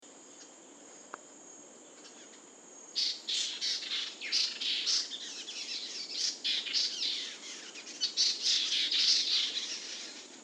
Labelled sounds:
Pin-striped Tit-Babbler (Mixornis gularis)
- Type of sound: call, song
- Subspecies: gularis
- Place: Singapore Venus Loop Trail, Singapore
- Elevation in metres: 40
- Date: 2017-01-26 10:12
- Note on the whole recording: 6 birds feeding in a small tree in secondary forest